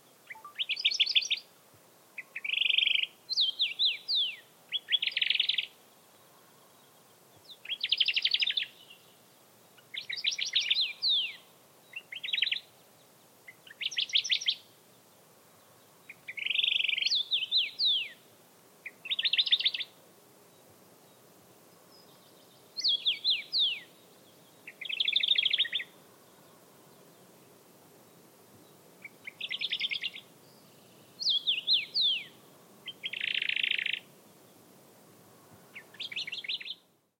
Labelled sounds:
Radde's Warbler (Phylloscopus schwarzi)
- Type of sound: song